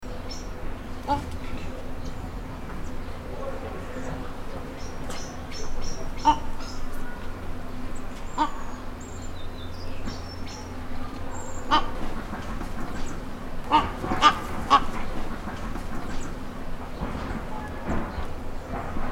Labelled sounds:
Crested Ibis (Nipponia nippon)
- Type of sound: call
- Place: fields north of Changqing town, Shaanxi, China
- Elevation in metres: 1100
- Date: 2012-06-23 16:30
- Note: Calls of an adult in its nesting tree at the back of someone's house